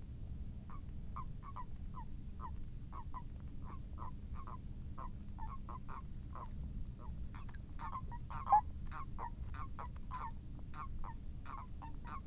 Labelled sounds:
Common Toad (Bufo bufo)
- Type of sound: advertisement call